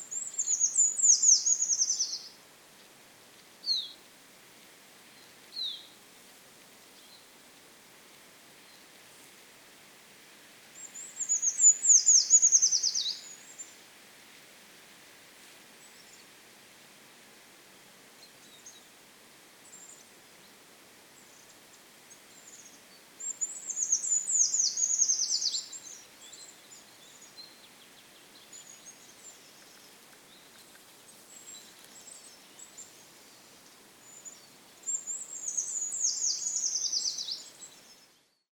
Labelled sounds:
Eurasian Treecreeper (Certhia familiaris)
- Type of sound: song